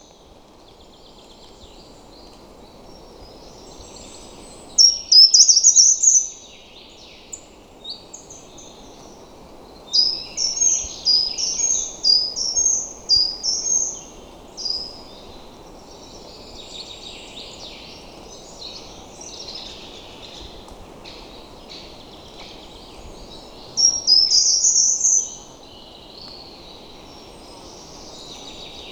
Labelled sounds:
Short-toed Treecreeper (Certhia brachydactyla)